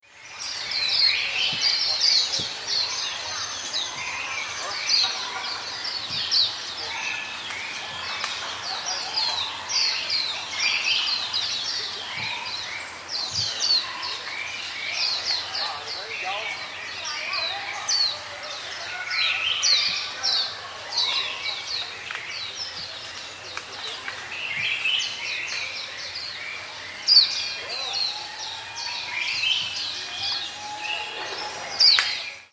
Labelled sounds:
Chestnut-flanked White-eye (Zosterops erythropleurus)
- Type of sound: call
- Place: Tambon Hin Tung, Amphoe Mueang Nakhon Nayok, Chang Wat Nakhon Nayok, Thailand
- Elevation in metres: 750
- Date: 2019-03-21 09:30